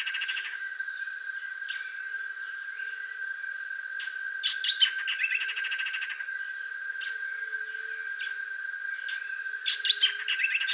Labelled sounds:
Black-headed Saltator (Saltator atriceps)
- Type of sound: dawn song